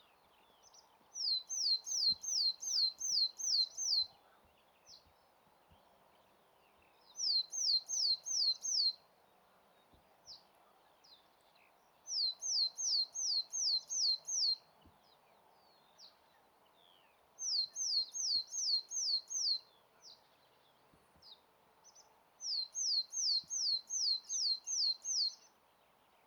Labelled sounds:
Willow Tit (Poecile montanus)
- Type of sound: song
- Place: Dzwonowo, Stargard County, West Pomeranian Voivodeship, Poland
- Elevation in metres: 40
- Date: 2024-04-17 09:00